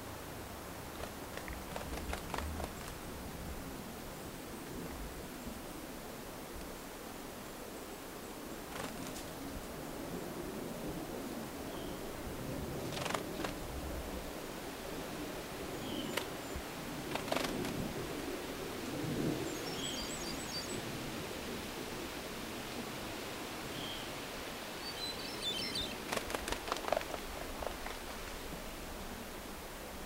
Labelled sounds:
Hermit Thrush (Catharus guttatus)
- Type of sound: song
- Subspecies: faxoni
- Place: Noland Divide Trail, Great Smoky Mountains National Park, Tennessee, United States
- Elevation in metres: 1700
- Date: 2013-06-12 10:00
- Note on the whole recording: Male on territory about 300 meters down from the trail head in mixed fir and deciduous forest. After playback this bird circled me for a while flying from fir to fir singing from time to time then settled into a normal rhythm in the fir trees. Same bird as XC138239